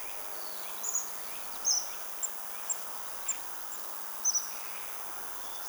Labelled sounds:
European Crested Tit (Lophophanes cristatus)
- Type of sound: call
- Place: Hov, Uppsala, Uppsala län, Sweden
- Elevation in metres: 30
- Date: 2021-10-30 08:24